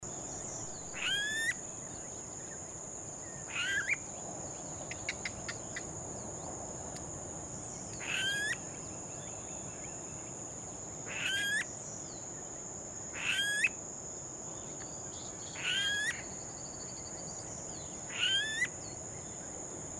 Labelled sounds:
Smooth-billed Ani (Crotophaga ani)
- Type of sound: call
- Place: Las Lajas Beach, Chiriqui, Panama
- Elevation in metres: 5
- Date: 2011-06-25
- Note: Surf noise